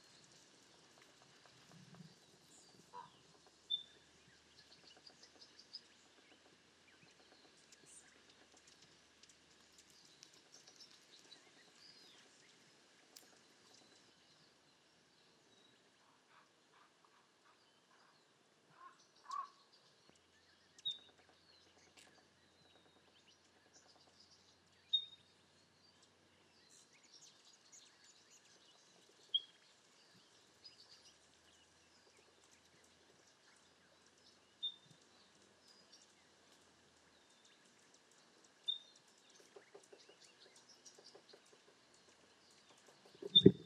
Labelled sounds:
Abert's Towhee (Melozone aberti)
- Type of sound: call